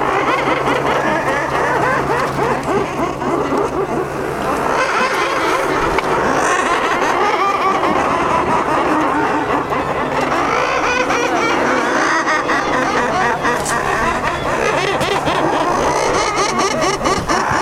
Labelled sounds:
Thick-billed Murre (Uria lomvia)